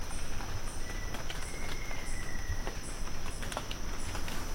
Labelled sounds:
Black-faced Antthrush (Formicarius analis)
- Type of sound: song
- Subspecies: zamorae
- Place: Ridge south of Miazi, Nangaritza, Zamora-Chinchipe, Ecuador
- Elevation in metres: 1100
- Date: 2020-02-02 09:09